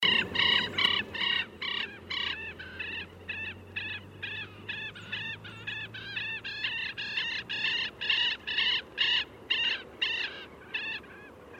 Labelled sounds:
Southern Lapwing (Vanellus chilensis)
- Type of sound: call
- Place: Chonchi, Chiloe, X Región, Chile
- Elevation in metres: 10
- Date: 2015-04-23 11:30